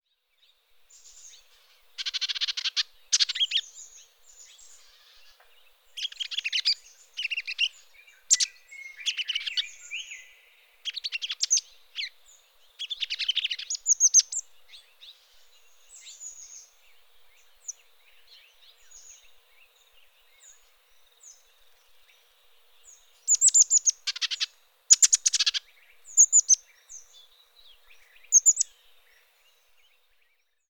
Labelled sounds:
Bridled Titmouse (Baeolophus wollweberi)
- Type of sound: call
- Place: Cave Creek, Chiricahua Mountains, Cochise County, Arizona, United States
- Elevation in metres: 1570
- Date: 2008-07-11 05:33